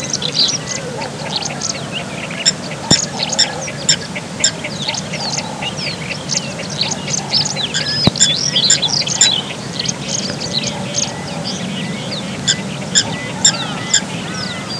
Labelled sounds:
African Snipe (Gallinago nigripennis)